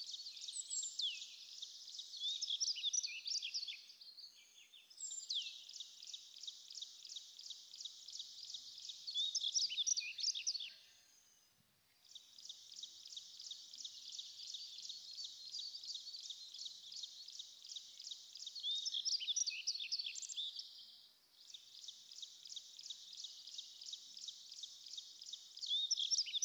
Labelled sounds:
Yellow-throated Bunting (Emberiza elegans)
- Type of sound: song